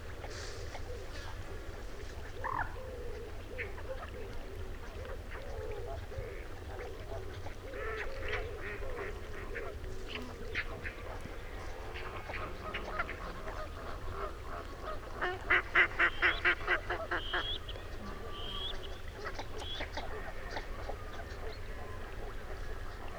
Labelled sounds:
Northern Shoveler (Spatula clypeata)
- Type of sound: call